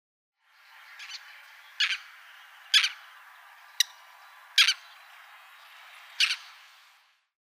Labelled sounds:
Roseate Tern (Sterna dougallii)
- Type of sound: flight call
- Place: Marathon, Monroe, Florida, United States
- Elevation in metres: 0
- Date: 2013-06-12 09:42